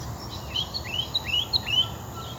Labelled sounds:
Leaden Flycatcher (Myiagra rubecula)
- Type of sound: song
- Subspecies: rubecula
- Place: Aspley, Brisbane City, Queensland, Australia
- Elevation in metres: 30
- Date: 2020-04-02 06:08